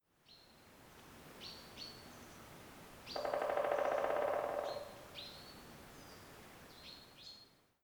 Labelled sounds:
White-backed Woodpecker (Dendrocopos leucotos)
- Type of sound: drumming
- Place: Gmina Lipowa, Powiat żywiecki, Śląskie, Poland
- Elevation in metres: 650
- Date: 2020-09-12 10:57